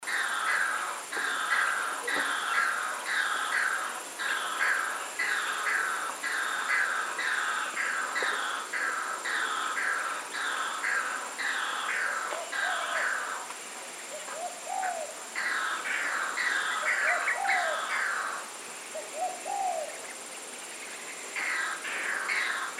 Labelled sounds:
Plain Bush-hen (Amaurornis olivacea)
- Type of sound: song
- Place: New Bataan, Compostela Valley, Davao Region, Philippines
- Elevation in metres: 700
- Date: 2020-02-12 17:34